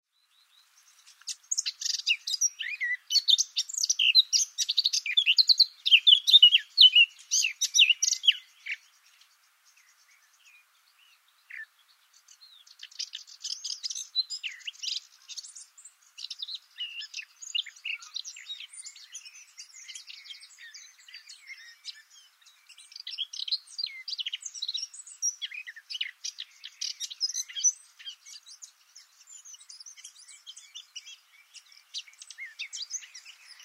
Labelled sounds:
Eurasian Blackcap (Sylvia atricapilla)
- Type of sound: song
- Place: Buytenpark west, Zoetermeer, ZH, Netherlands
- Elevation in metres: -4
- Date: 2014-06-02 06:40